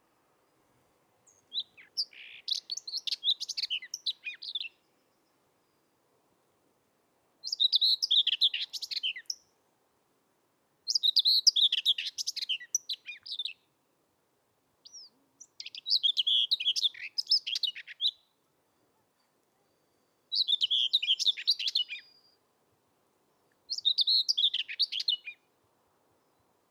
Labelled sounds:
Common Whitethroat (Curruca communis)
- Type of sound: song